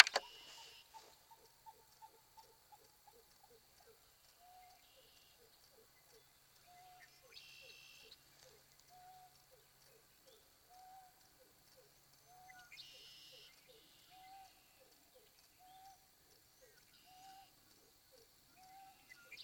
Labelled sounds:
Pied-billed Grebe (Podilymbus podiceps)
- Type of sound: call
- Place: Watts Flats Wildlife Management Area, Harmony Township, (near Panama), Chautauqua County, New York, United States
- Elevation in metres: 440
- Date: 2019-04-25 07:00
- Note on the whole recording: Red-winged Blackbird, Northern Flicker, Canada Goose, American Crow